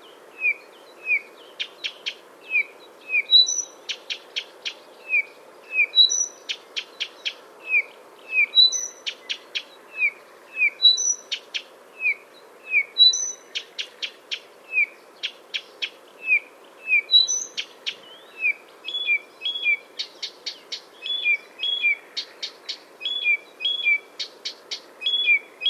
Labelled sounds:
Blyth's Reed Warbler (Acrocephalus dumetorum)
- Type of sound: song